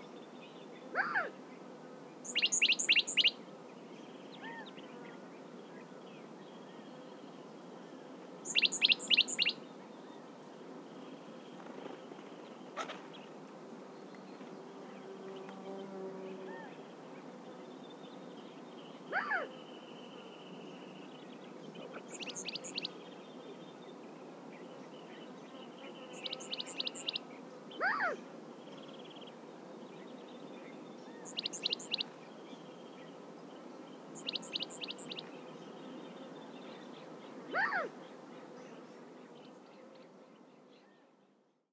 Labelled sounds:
Oak Titmouse (Baeolophus inornatus)